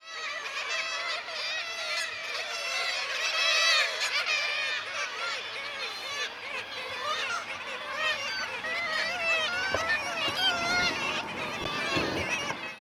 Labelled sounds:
Black-legged Kittiwake (Rissa tridactyla)
- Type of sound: call
- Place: Vardø rådhus (near Vardø), Vardø kommune, Troms og Finnmark, Norway
- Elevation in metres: 0
- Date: 2023-06-14 20:30